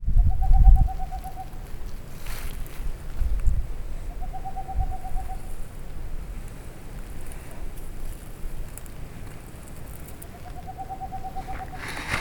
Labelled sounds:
Boreal Owl (Aegolius funereus)
- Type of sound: song
- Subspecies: beickianus
- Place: Baxi Forest, Sichuan Sheng, China
- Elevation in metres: 3000
- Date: 2017-03-27 20:30
- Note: I used a recording of Aegolius funereus funereus. A pair of birds answered in the distance